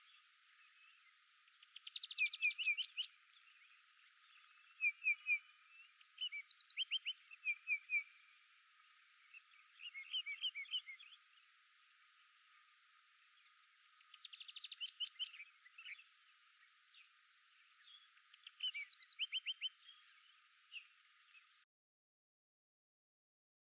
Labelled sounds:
Bokmakierie (Telophorus zeylonus)
- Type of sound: call
- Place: Emthanjeni Local Municipality, Bo-Karoo, Northern Cape, South Africa
- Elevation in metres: 1400
- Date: 2020-10-17 05:30